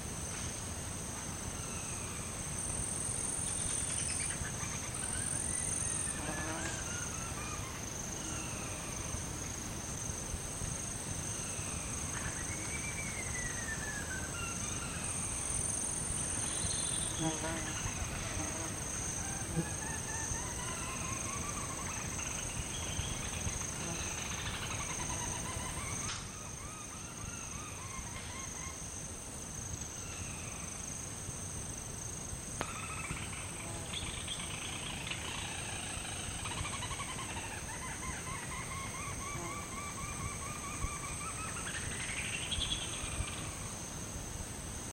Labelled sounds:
Amazonian Barred Woodcreeper (Dendrocolaptes certhia)
- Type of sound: improvisational singing